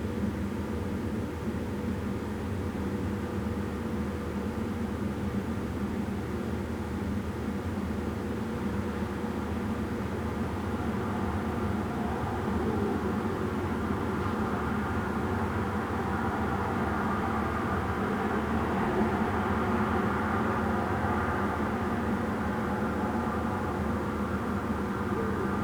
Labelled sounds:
Eurasian Eagle-Owl (Bubo bubo)
- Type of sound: song